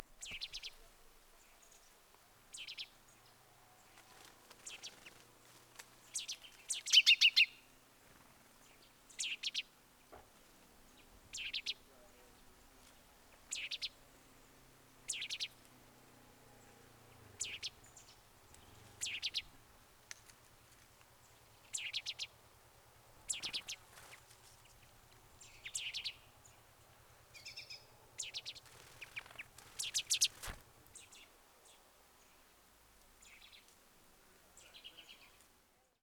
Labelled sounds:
Common Chaffinch (Fringilla coelebs)
- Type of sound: call
- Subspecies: maderensis
- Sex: male
- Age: adult
- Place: Seixal, Madeira, Portugal
- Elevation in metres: 1200
- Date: 2022-08-27 19:00
- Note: Calls of finch. Habitat: Fanal forest, recreational area